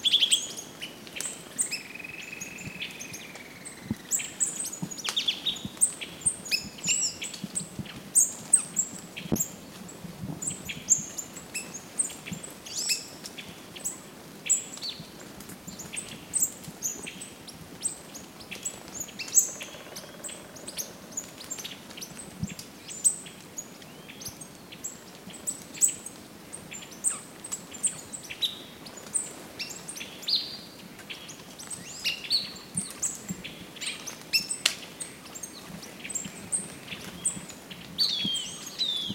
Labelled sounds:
Thick-billed Euphonia (Euphonia laniirostris)